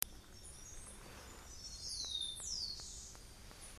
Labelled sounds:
Rufous-collared Sparrow (Zonotrichia capensis)
- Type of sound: song
- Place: RNA El Dorado, Sierra de Santa Marta, Magdalena, Colombia
- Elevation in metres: 1800